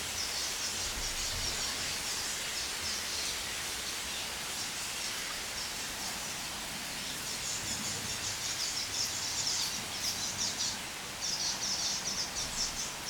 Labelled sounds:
Common Waxbill (Estrilda astrild)
- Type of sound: call, song
- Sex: male
- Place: Santiago (near Tavira), Tavira, Faro, Portugal
- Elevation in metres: 10
- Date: 2018-09-14 12:19